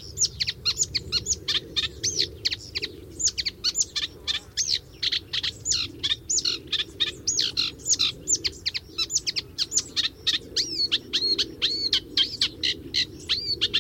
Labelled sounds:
African Reed Warbler (Acrocephalus baeticatus)
- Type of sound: song